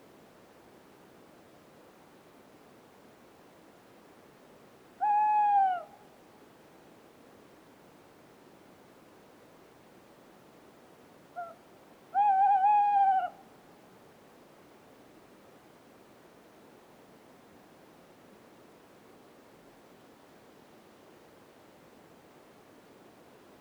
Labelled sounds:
Tawny Owl (Strix aluco)
- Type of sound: song